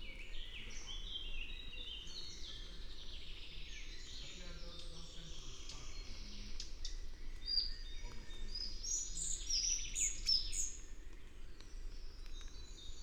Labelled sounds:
Collared Flycatcher (Ficedula albicollis)